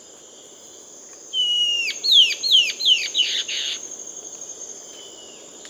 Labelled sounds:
White-breasted Antbird (Rhegmatorhina hoffmannsi)
- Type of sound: song
- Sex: male
- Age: adult
- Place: Machadinho d'Oeste, Rondônia, Brazil
- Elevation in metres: 120
- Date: 2023-09-24 07:00